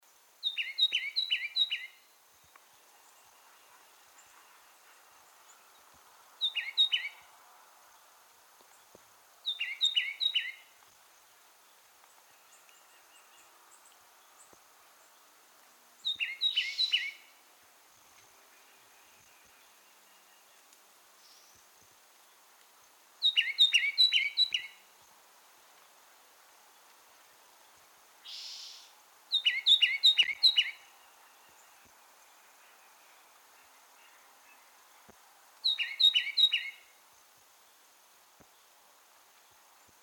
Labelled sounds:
Oak Titmouse (Baeolophus inornatus)
- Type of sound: song
- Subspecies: affabilis
- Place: Middle Peak, San Diego, California, United States
- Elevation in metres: 1450
- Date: 2000-04-16 10:10